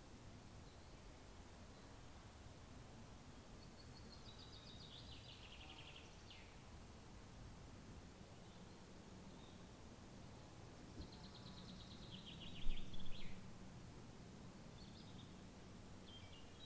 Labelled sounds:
Common Chaffinch (Fringilla coelebs)
- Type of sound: song